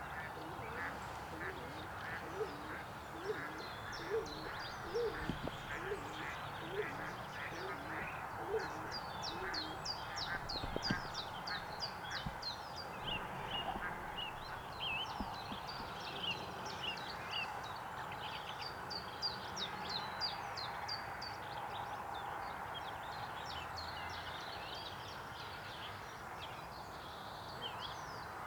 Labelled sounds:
Stock Dove (Columba oenas)
- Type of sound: song